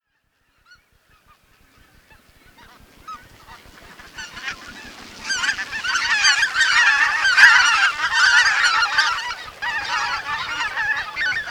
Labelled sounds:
Greater White-fronted Goose (Anser albifrons)
- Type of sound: call, flight call
- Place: Haeska, Matsalu National Park, Estonia
- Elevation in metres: 0
- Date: 2017-04-07 16:47